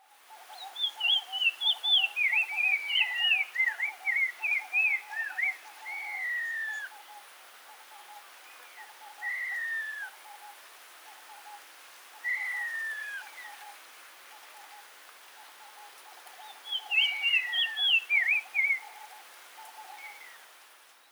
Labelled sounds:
Black-crowned Tchagra (Tchagra senegalus)
- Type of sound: call, song
- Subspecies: senegalus
- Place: Ngalou, Palmarin, Fatick, Senegal
- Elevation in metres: 5
- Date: 2019-04-15 08:30
- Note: A second bird calling nearby (soft drawn-out whirring call)